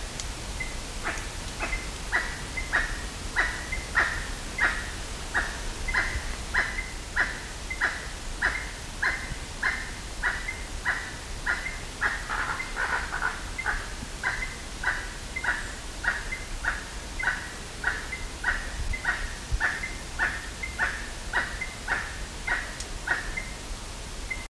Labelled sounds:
White-throated Toucanet (Aulacorhynchus albivitta)
- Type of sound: song